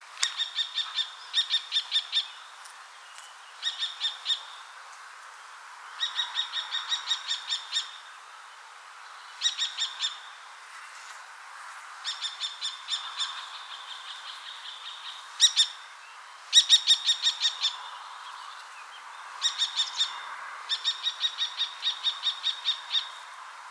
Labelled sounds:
Common Kestrel (Falco tinnunculus)
- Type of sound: call
- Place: Frankfurt am Main, Darmstadt, Hessen, Germany
- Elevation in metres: 140
- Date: 2016-07-17 10:30
- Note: mindestens ein Vogel, vom Baum und im Rüttelflug. high pass filter, noise reduction